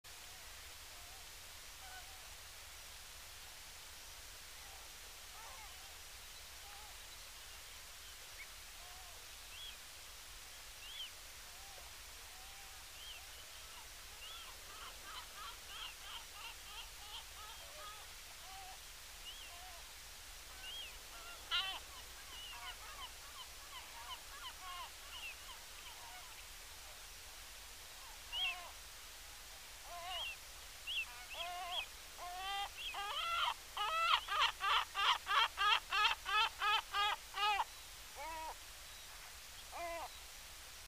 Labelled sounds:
Yellow-legged Gull (Larus michahellis)
- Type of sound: call
- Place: salinas de bonanza, sanlúcar de barrameda, cádiz, andalucía, Spain
- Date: 2016-08-07